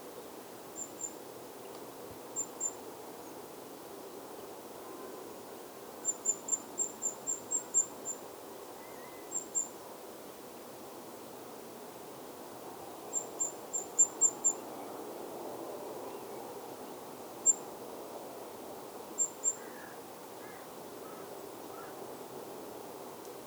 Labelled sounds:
Common Firecrest (Regulus ignicapilla)
- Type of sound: call
- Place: Alto de los Montalvos (Carrascal de Barregas), Salamanca, Castilla y León, Spain
- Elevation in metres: 950
- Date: 2023-01-14 18:00
- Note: Se aumentó la ganancia, se redujo algo de ruido y se hizo un paso alto a 1000 Hz con Audacity. La grabadora y el micro con el corte de graves a 220 y 100 Hz respectivamente. Encinar a última hora del atardecer. Clear sky, Temperature: 9 - 11°C, Wind: 11km/h, Wind Direction: W - SW, Cloud Cover: 0%, Humidity: 36 - 41%, Pressure: 931 - 932 hPa. Primera grabación realizada con este equipo